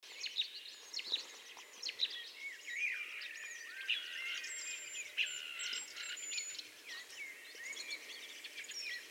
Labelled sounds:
Hazel Grouse (Tetrastes bonasia)
- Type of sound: song
- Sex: male
- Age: adult
- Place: Bois-d'Amont, Jura, Bourgogne-Franche-Comté, France
- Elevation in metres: 1100
- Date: 2021-04-04 20:30